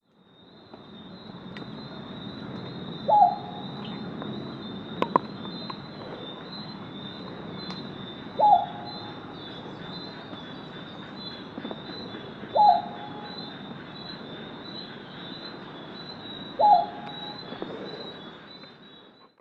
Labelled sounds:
Rufous-headed Ground Roller (Atelornis crossleyi)
- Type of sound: call
- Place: Moramanga, Toamasina, Madagascar
- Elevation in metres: 950
- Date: 2012-12-22 09:00